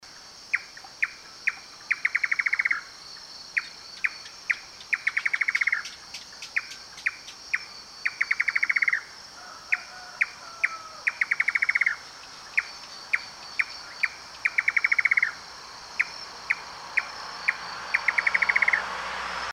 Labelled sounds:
Indian Nightjar (Caprimulgus asiaticus)
- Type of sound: song
- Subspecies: asiaticus
- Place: All Seasons Hill Resort, Kaeng Krachan, Phetchaburi, Thailand
- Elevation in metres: 80
- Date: 2012-12-15 06:07